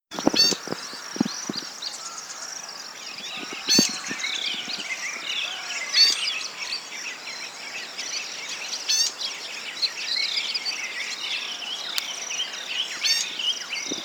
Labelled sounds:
Grey-backed Camaroptera (Camaroptera brevicaudata)
- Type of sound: call
- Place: Bondo, Siaya, Kenya
- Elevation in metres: 1300
- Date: 2016-03-24 07:20